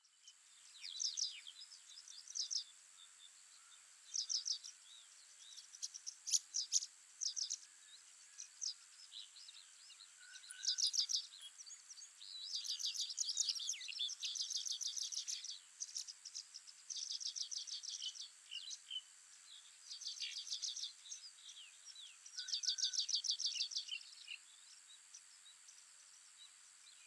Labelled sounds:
Paddyfield Pipit (Anthus rufulus)
- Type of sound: call, song
- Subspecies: rufulus
- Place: Nong Khamsen wetland, Vientiane Prefecture, Laos
- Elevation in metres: 170
- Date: 2021-01-29 07:30
- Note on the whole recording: First several birds calling in flight while chasing each other, then (0:09) one bird singing while perched in a field